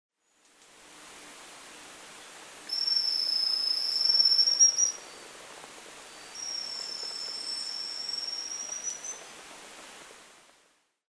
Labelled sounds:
Rufous-headed Pygmy Tyrant (Pseudotriccus ruficeps)
- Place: Finca Cortaderal, Santa Rosa de Cabal, Risaralda, Colombia
- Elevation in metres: 3100
- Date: 2023-07-02 11:30